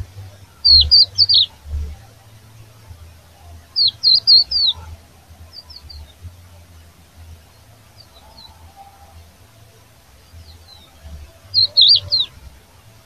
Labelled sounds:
Crested Lark (Galerida cristata)
- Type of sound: call